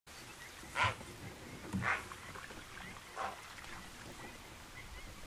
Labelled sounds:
Grey Heron (Ardea cinerea)
- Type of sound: flight call
- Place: brazo del este, sevilla, andalucía, Spain
- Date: 2016-01-22